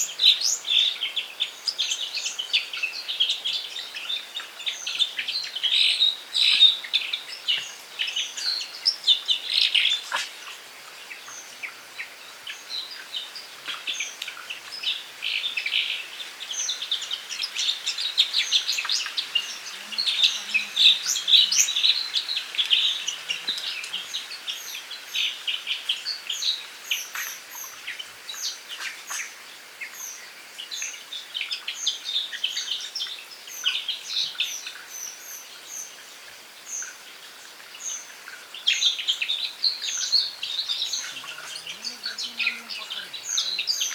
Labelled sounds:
Red Crossbill (Loxia curvirostra)
- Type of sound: subsong?